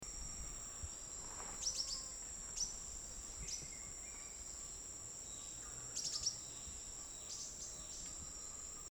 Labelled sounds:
Crimson Sunbird (Aethopyga siparaja)
- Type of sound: call
- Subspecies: siparaja
- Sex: male
- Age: adult
- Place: Kinabatangan District (near Kinabatangan), Bahagian Sandakan, Sabah, Malaysia
- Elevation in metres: 20
- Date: 2022-05-24 06:00